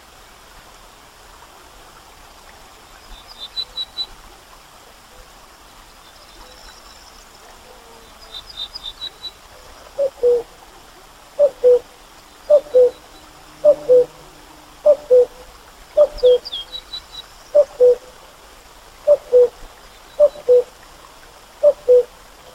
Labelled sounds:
Common Cuckoo (Cuculus canorus)
- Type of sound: song